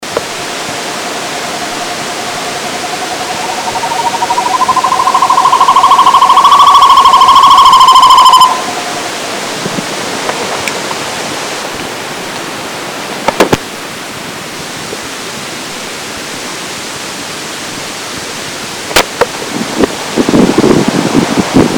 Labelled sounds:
Yungas Screech Owl (Megascops hoyi)
- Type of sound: song
- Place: Cinco Estrellas, Sierras Santa Barbara, Santa Barbara, Jujuy Province, Argentina
- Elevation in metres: 1900
- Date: 2012-12-22 21:00